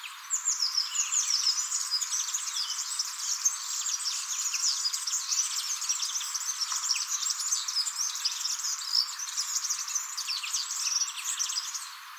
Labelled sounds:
European Serin (Serinus serinus)
- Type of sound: song
- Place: Berlin, Berlin, Germany
- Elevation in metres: 30
- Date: 2017-03-11 07:00